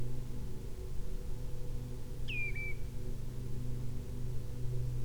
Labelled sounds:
Common Redshank (Tringa totanus)
- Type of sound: nocturnal flight call
- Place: Minnertsga, Waadhoeke, Friesland, Netherlands
- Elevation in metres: 0
- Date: 2023-04-09 01:30